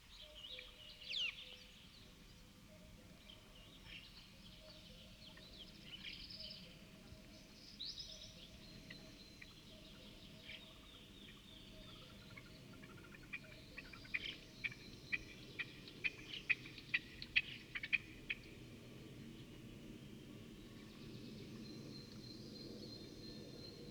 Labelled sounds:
Rock Partridge (Alectoris graeca)
- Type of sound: song